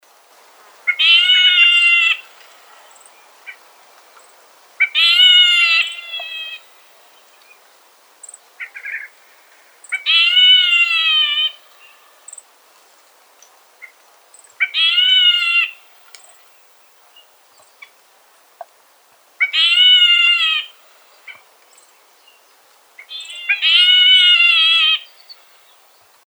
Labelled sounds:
Reunion Bulbul (Hypsipetes borbonicus)
- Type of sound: call
- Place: La Roche Ecrite Nature Reserve, Réunion, France
- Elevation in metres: 1500
- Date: 2012-11-23